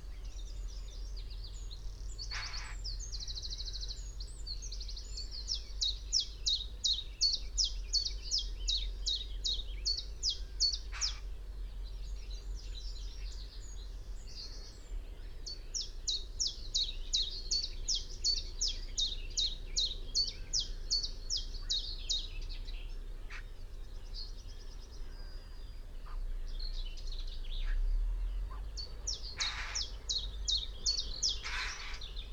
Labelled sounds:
Carrion Crow (Corvus corone)